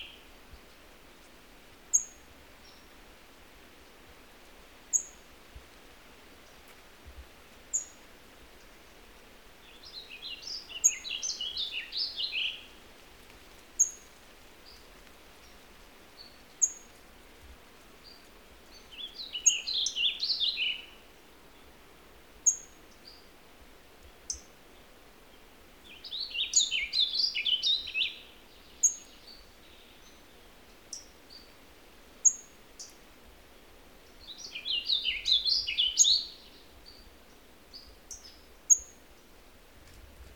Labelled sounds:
Pacific-slope Flycatcher (Empidonax difficilis)
- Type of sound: call